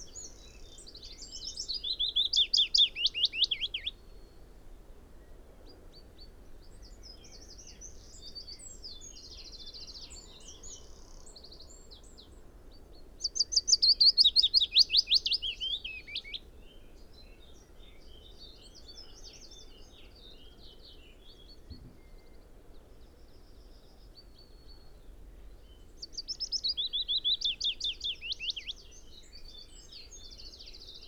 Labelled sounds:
Willow Warbler (Phylloscopus trochilus)
- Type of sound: song